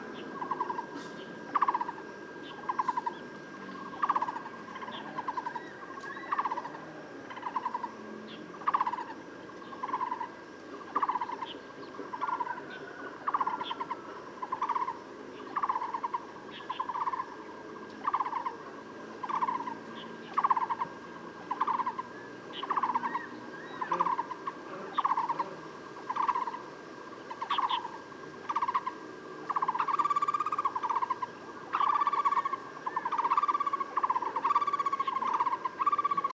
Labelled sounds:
Taiwan Barbet (Psilopogon nuchalis)
- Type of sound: song
- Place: Moonlight Inn, Taiwan
- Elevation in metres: 240
- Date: 2021-04-01 10:30